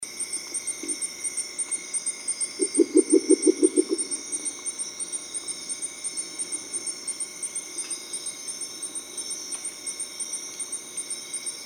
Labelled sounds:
Spectacled Owl (Pulsatrix perspicillata)
- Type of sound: song
- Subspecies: perspicillata
- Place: Serra dos Carajás. In the mine town, Brazil
- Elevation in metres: 670
- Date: 2002-02-03 04:44